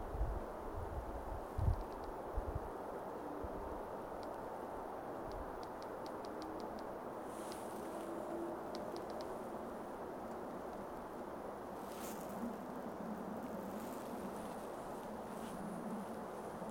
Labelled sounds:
Tawny Owl (Strix aluco)
- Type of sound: song